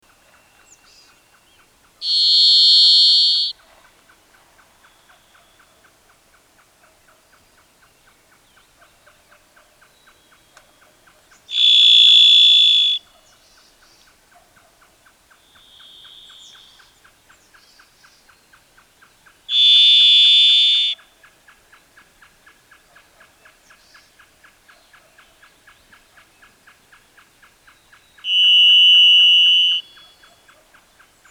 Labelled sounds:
Varied Thrush (Ixoreus naevius)
- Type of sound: song
- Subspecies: meruloides
- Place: Skyline Drive, Homer, Kenai Peninsula, Alaska, United States
- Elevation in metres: 320
- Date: 2013-05-21 06:00
- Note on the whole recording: natural vocalization; song from a male bird perched on top of a tall spruce tree in somewhat boggy spruce forest